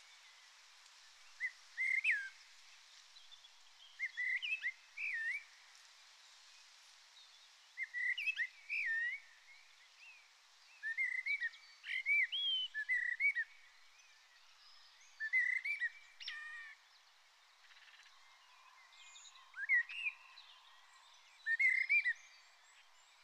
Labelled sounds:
Common Blackbird (Turdus merula)
- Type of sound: song